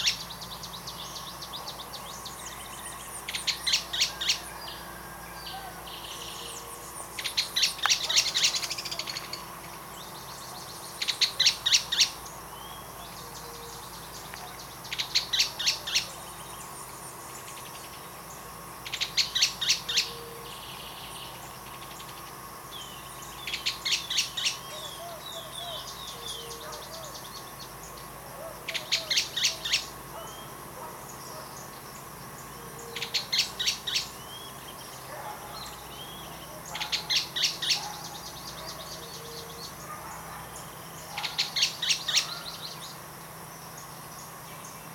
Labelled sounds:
Necklaced Spinetail (Synallaxis stictothorax)
- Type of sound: call